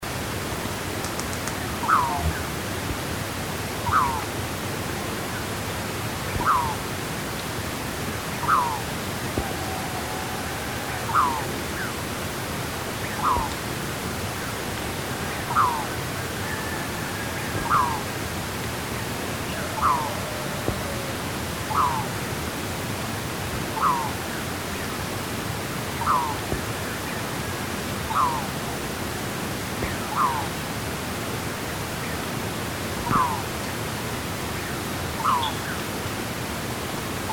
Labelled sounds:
Pauraque (Nyctidromus albicollis)
- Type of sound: song
- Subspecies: albicollis
- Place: Azuay: upper Yunguilla Valley, Ecuador
- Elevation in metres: 1650
- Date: 2008-03-12 05:50
- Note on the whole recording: Different bird from those in other cut same date. Semi-arid scrub